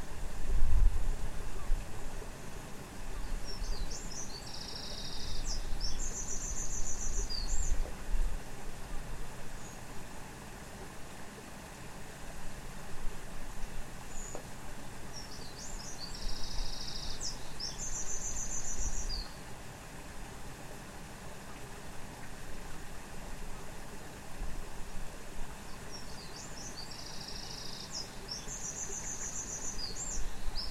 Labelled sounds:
Eurasian Wren (Troglodytes troglodytes)
- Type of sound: song